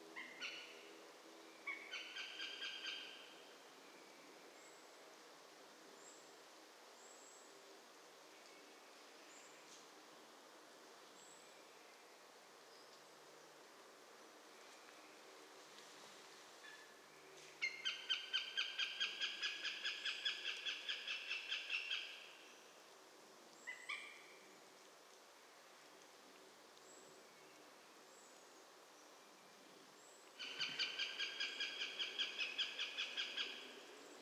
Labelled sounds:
Northern Goshawk (Accipiter gentilis)